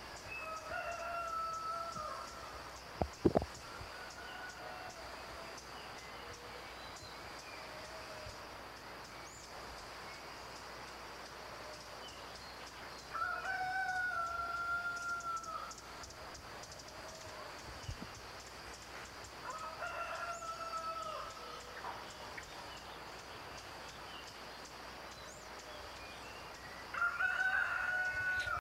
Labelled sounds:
Chestnut-bellied Hummingbird (Saucerottia castaneiventris)
- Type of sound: call